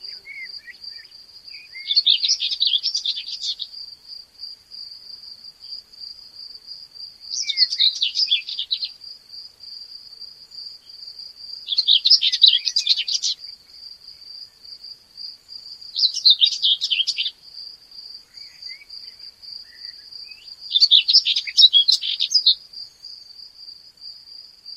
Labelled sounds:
Common Whitethroat (Curruca communis)
- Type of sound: song